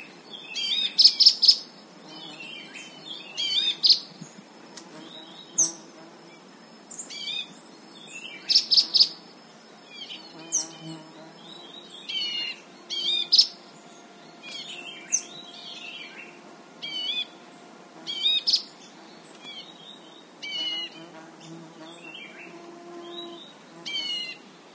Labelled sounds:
Orange-bellied Euphonia (Euphonia xanthogaster)